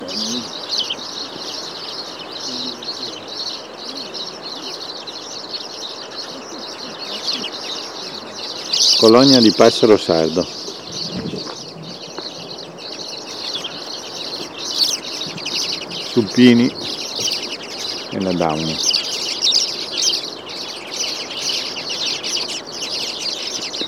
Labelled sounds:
Spanish Sparrow (Passer hispaniolensis)
- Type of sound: call
- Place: Manfredonia, Foggia, Puglia, Italy
- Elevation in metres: 10
- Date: 2013-04-26 15:30
- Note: breeding colony in pine avenue